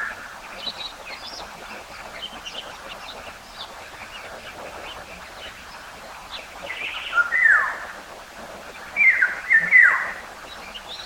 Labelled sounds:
Eurasian Golden Oriole (Oriolus oriolus)
- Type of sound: song